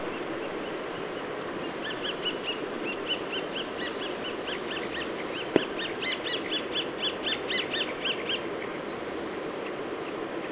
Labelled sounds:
Roadside Hawk (Rupornis magnirostris)
- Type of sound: song?
- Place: Camino Shueller, Yulitunqui, Pozuzo, Pasco, Peru
- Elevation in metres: 1000
- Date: 2010-08-24 6:23
- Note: from the top of a dead tree